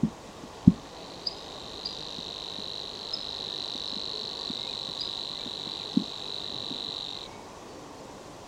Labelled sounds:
Savi's Warbler (Locustella luscinioides)
- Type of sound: song
- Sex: male
- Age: adult
- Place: Berneuil, Charente-Maritime, Nouvelle-Aquitaine, France
- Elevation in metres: 10
- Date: 2022-04-23 17:00